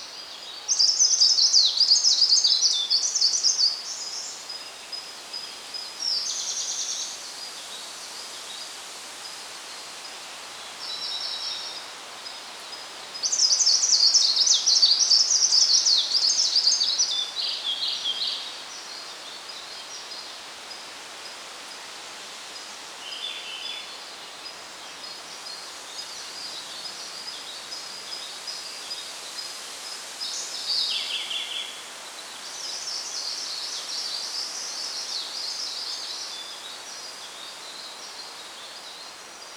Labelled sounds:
Two-barred Warbler (Phylloscopus plumbeitarsus)
- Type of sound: song